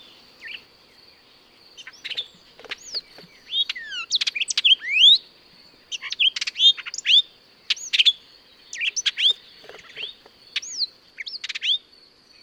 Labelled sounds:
Hooded Oriole (Icterus cucullatus)
- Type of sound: dawn song